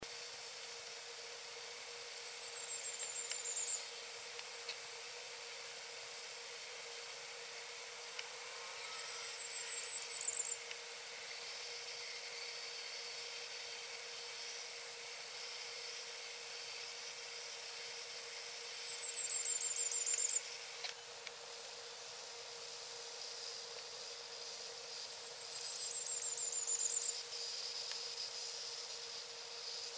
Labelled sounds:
Common Firecrest (Regulus ignicapilla)
- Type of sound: song
- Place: Hinter-See near Ramsau, Germany
- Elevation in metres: 800
- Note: Natural song from bird in coniferous forest. Recorded with inferior equipment